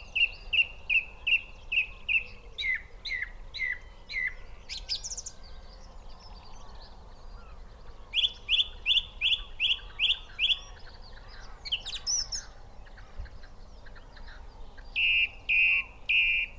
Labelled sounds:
Song Thrush (Turdus philomelos)
- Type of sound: song